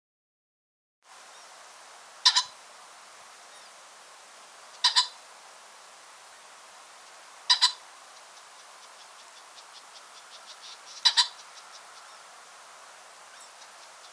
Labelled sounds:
Common Pheasant (Phasianus colchicus)
- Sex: male
- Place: Żerniki landing - Airport Biernat (near Gądki), Poznański, wielkopolskie, Poland
- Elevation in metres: 80
- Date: 2020-07-29 19:00